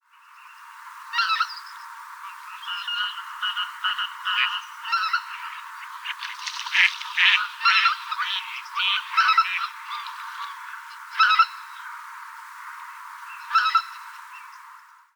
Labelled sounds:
Greater White-fronted Goose (Anser albifrons)
- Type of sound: call
- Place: Angelteich Ruesdorfer Moor, Heide, Schleswig-Holstein, Germany
- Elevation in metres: 0
- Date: 2014-03-07 09:00